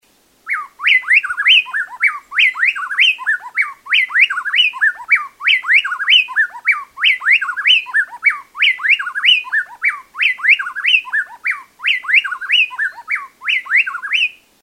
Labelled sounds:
Plain-tailed Wren (Pheugopedius euophrys)
- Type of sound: song
- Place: Reserva Tapichalaca, Valladolid, Zamora-Chinchipe, Ecuador
- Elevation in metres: 2550
- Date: 2001-09-23 11:15
- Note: Duet, response to playback